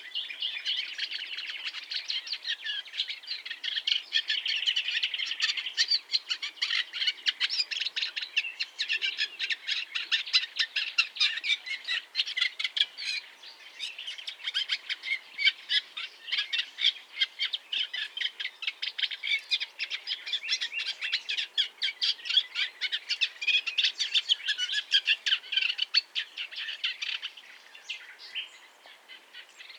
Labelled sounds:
Eurasian Reed Warbler (Acrocephalus scirpaceus)
- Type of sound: song